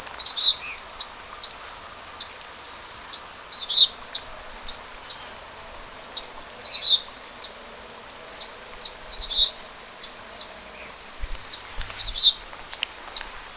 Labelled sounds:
Grey-crowned Yellowthroat (Geothlypis poliocephala)
- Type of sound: call, song
- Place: Jungapeo, Michoacán, Mexico
- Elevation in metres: 1800
- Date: 2019-03-09 18:30